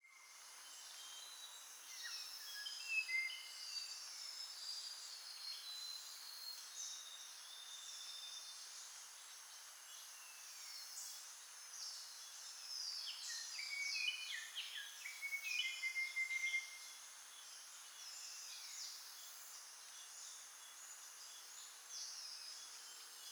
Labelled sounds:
Spotted Fantail (Rhipidura perlata)
- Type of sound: song
- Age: adult
- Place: Johor (near Mersing), Johor, Malaysia
- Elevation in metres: 0
- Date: 2022-07-31 08:00